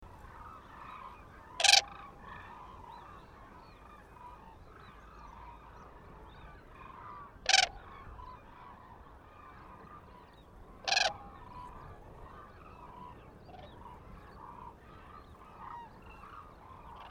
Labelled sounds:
White-naped Crane (Antigone vipio)
- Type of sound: call
- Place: Arasaki Crane Center, Kagoshima Prefecture, Japan
- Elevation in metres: 0
- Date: 2013-12-20 14:20